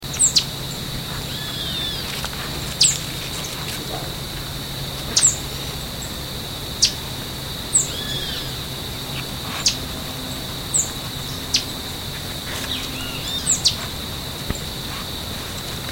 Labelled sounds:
Ruby-crowned Tanager (Tachyphonus coronatus)
- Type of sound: call
- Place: Viçosa, Minas Gerais, Brazil
- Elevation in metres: 800
- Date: 2011-05-29 09:00